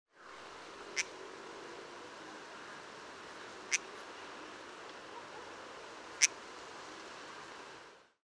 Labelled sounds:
Double-toothed Barbet (Lybius bidentatus)
- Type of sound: call
- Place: Negash lodge, Ethiopia
- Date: 2015-12-21 10:00